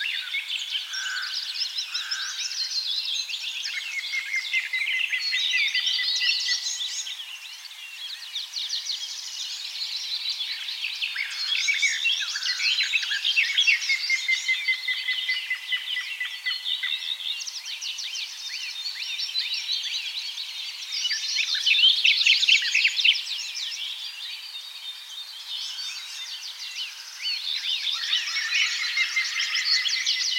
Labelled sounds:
Grey-headed Woodpecker (Picus canus)
- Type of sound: song